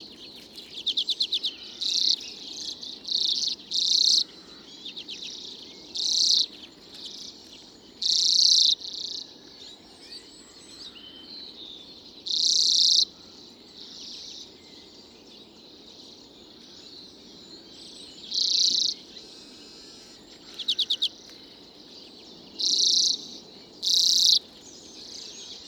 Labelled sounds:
Lesser Redpoll (Acanthis cabaret)
- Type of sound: call, song
- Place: near Moor Monkton, North Yorkshire, England, United Kingdom
- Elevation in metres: 10
- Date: 2021-04-11 06:30
- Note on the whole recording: trills & calls while feeding